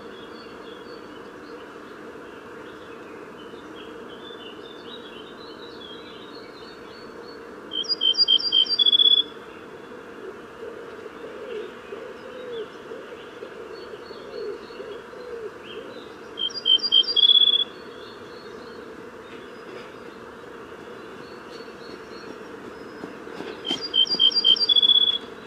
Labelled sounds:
Ortolan Bunting (Emberiza hortulana)
- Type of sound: song